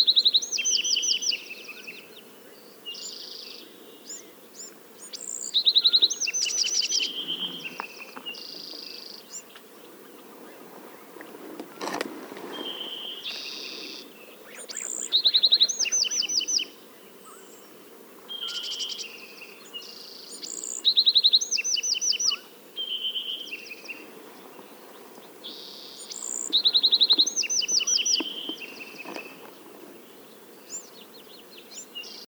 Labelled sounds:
Bewick's Wren (Thryomanes bewickii)
- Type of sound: song